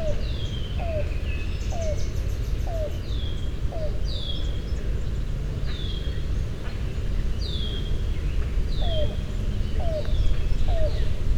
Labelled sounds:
Yellow-billed Cuckoo (Coccyzus americanus)
- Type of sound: song